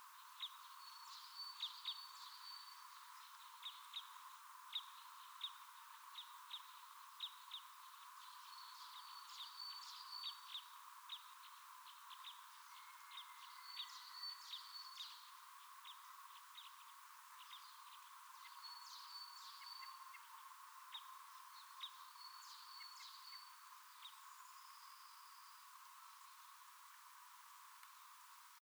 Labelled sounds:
Red Crossbill (Loxia curvirostra)